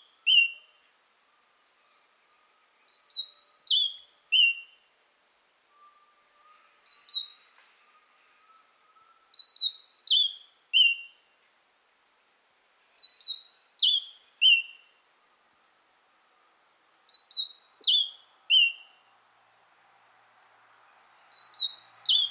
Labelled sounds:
Fawn-breasted Wren (Cantorchilus guarayanus)
- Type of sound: subsong